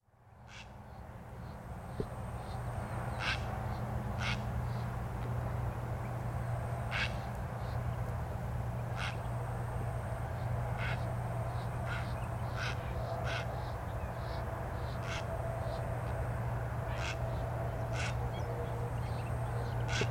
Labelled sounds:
Purple Heron (Ardea purpurea)
- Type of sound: flight call
- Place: Al Wathba Camel Racetrack, United Arab Emirates
- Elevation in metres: 20
- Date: 2015-10-15 17:00
- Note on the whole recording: Bird flying up from reedbed and then circling large pool; calling frequently as doing so